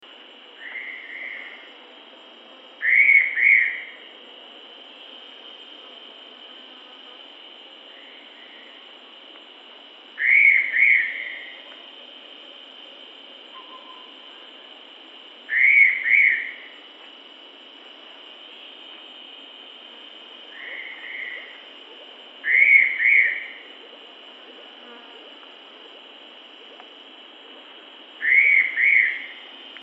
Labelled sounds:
Hooded Pitta (Pitta sordida)
- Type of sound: song
- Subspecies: rosenbergii
- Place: Biak, Papua Barat (West Papua), Indonesia
- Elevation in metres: 120
- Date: 2013-07-15 15:22
- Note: Same individual as on XC166980